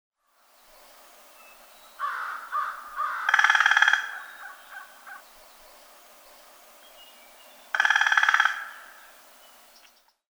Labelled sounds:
American Crow (Corvus brachyrhynchos)
- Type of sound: rattle
- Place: Seal Cove, Maine, United States
- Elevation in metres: 0
- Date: 2013-07-21 06:15